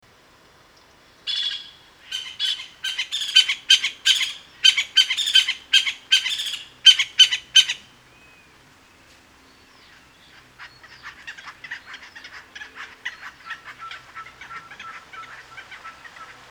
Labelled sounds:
Golden-cheeked Woodpecker (Melanerpes chrysogenys)
- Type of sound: call
- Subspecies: flavinuchus
- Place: Puerto Escondido-Oaxaca Highway, Oaxaca, Mexico
- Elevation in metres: 750
- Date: 2013-04-06 10:00
- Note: 'wicka' calls in response to playback from the same pair of birds as in XC190558